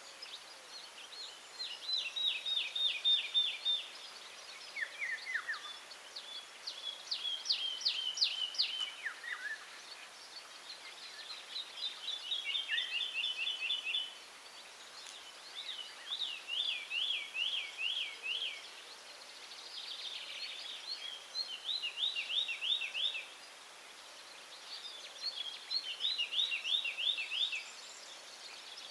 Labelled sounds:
Woodlark (Lullula arborea)
- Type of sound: song